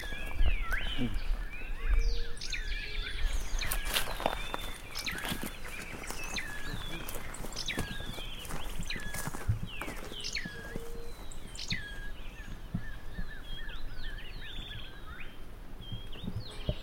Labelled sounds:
Black-and-white Tanager (Conothraupis speculigera)
- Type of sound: song
- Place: Via Achima, Los Corrales, near Reserva Jorupe (upper part), Macara, Loja, Ecuador
- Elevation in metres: 1000
- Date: 2020-02-07 17:26